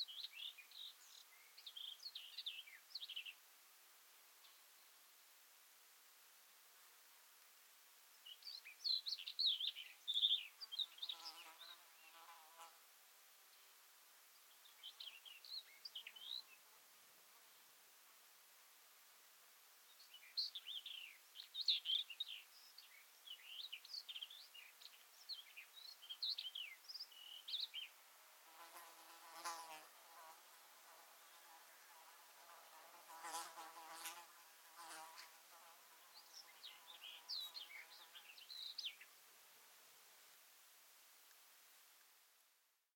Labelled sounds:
Blue Rock Thrush (Monticola solitarius)
- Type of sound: song